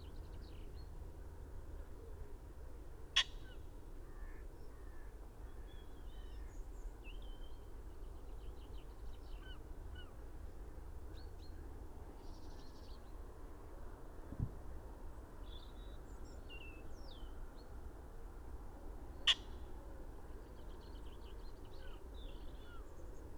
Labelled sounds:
Common Pheasant (Phasianus colchicus)
- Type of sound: call